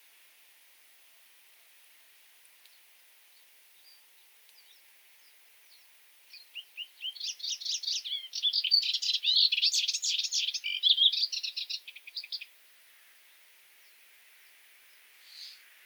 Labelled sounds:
Melodious Warbler (Hippolais polyglotta)
- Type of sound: song